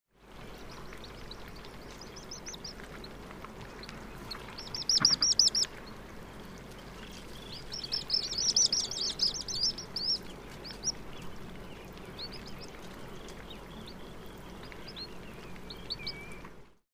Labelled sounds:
Little Stint (Calidris minuta)
- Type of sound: call, song
- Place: Filim, Al Wusta Governorate, Oman
- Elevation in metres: 0
- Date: 2023-01-19 17:00